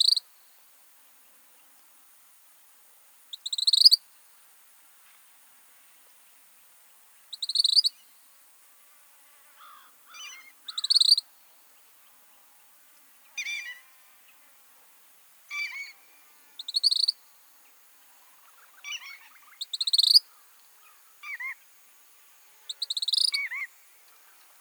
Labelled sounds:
Grey Kingbird (Tyrannus dominicensis)